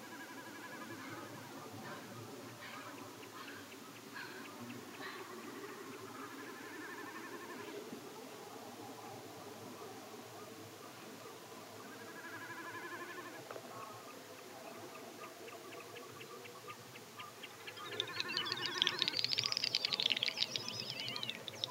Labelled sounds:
Great Snipe (Gallinago media)
- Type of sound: song